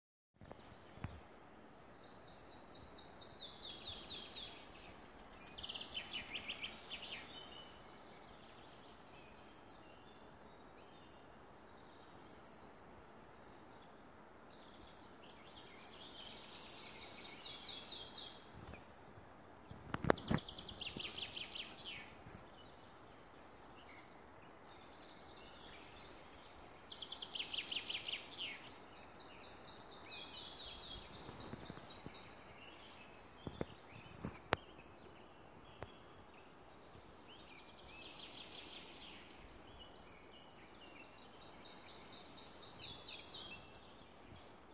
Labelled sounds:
Red-breasted Flycatcher (Ficedula parva)
- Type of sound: song
- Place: Celle (near Winsen (Aller)), Niedersachsen, Germany
- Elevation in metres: 40
- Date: 2020-05-23 13:23